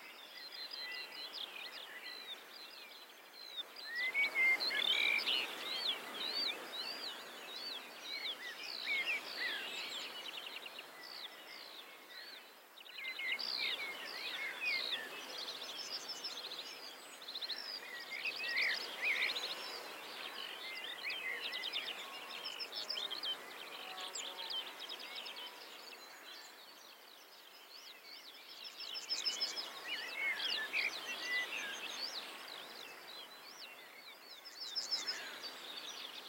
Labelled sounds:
Eurasian Skylark (Alauda arvensis)
- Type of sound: song